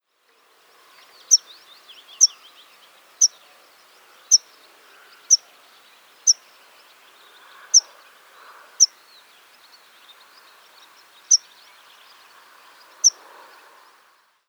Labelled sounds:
Meadow Pipit (Anthus pratensis)
- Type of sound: alarm call
- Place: Rõude, Lääne-Nigula Parish, Lääne maakond, Estonia
- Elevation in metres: 10
- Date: 2021-06-03 18:00